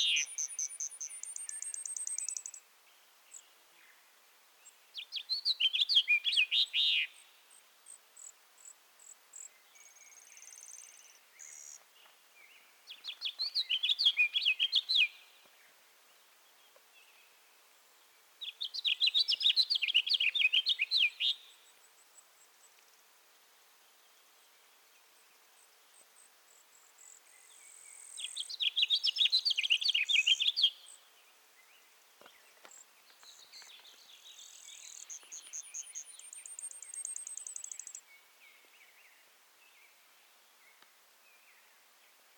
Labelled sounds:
Brewer's Sparrow (Spizella breweri)
- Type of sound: song